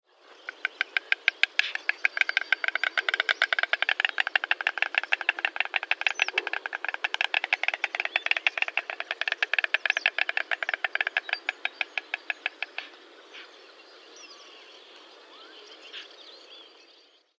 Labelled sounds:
White Stork (Ciconia ciconia)
- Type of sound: bill-clattering
- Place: Dvietes paliene, Ilūkstes novads, Latvia
- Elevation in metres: 90
- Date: 2013-05-17 08:15